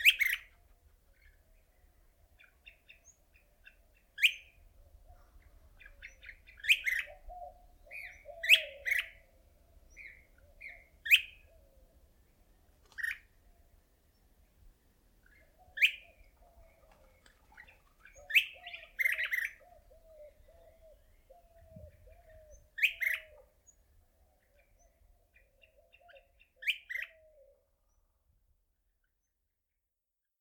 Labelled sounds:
Brown-crested Flycatcher (Myiarchus tyrannulus)
- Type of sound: call